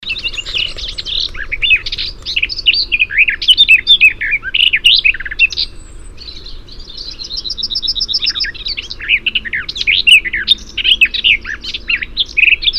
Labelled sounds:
Garden Warbler (Sylvia borin)
- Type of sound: song
- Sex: male
- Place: Ryedale District (near Weaverthorpe), North Yorkshire, England, United Kingdom
- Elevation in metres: 90
- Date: 2009-05-31 08:53
- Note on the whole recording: Garden warbler soundscape ... parabolic ... not filtered ... some traffic noise